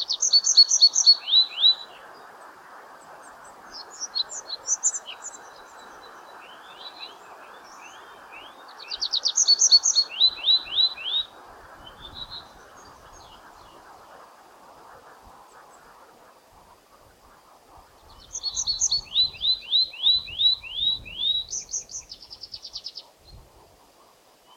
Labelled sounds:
Semicollared Flycatcher (Ficedula semitorquata)
- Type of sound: song